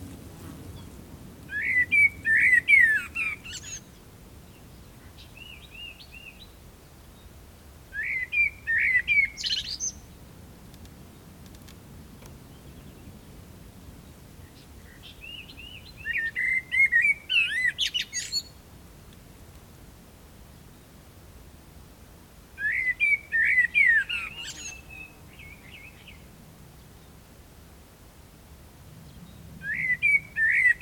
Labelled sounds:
Common Blackbird (Turdus merula)
- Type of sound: song